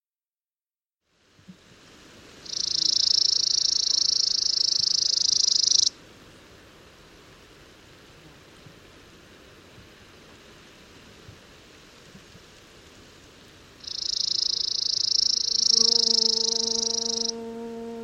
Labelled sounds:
Chipping Sparrow (Spizella passerina)
- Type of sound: song
- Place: Fraser-Fort George C, Fraser-Fort George, British Columbia, Canada
- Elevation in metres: 750
- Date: 2018-06-01 20:30
- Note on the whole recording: Bird singing from a replanted cut-block